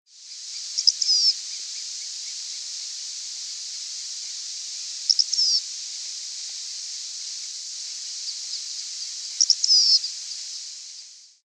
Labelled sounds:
Yellowish Pipit (Anthus lutescens)
- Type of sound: song
- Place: Establecimiento Los Picasos, Tres Marias, Formosa, Argentina
- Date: 2005-07-01